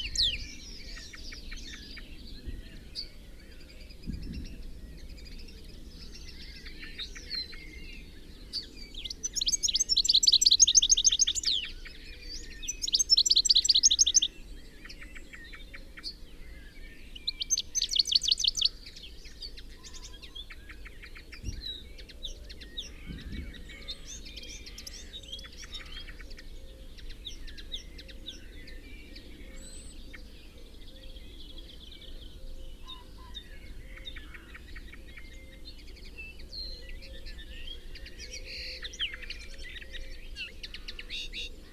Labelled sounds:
Common Linnet (Linaria cannabina)